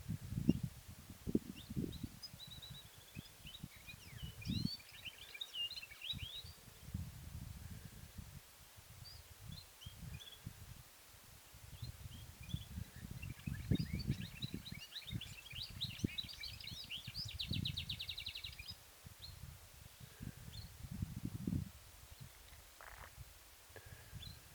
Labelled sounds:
Yemen Linnet (Linaria yemenensis)
- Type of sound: song
- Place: Abha, Aseer Province, Saudi Arabia
- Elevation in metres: 2600
- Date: 2020-01-04 07:00